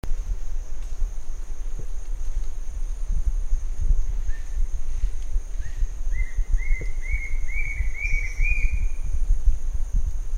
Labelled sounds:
Bright-rumped Attila (Attila spadiceus)
- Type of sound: song
- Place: Porto Velho, Rondônia, Brazil
- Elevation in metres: 120
- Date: 2011-02-14 07:30